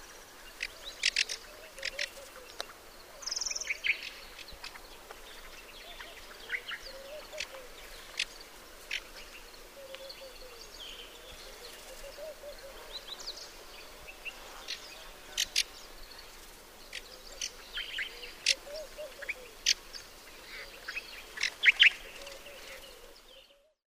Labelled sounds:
Pale Crag Martin (Ptyonoprogne obsoleta)